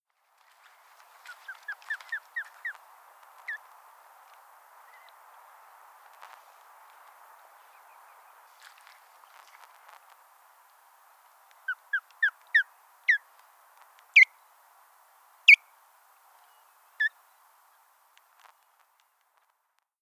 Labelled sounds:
Western Osprey (Pandion haliaetus)
- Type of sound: song
- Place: Djibouti Region; Camp Lemonnier, 5.5 km SE Djibouti, Djibouti
- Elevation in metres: 0
- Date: 2014-05-19
- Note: member of a pair; perched on exposed pylons at low tide Field Number: DJ2014 JRS 39